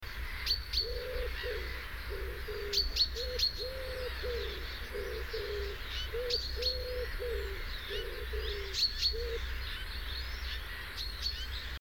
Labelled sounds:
Common Wood Pigeon (Columba palumbus)
- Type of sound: Song
- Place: Hornborgarsjön, Västergötland, Sweden
- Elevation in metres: 10
- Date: 1992-04-12 11:00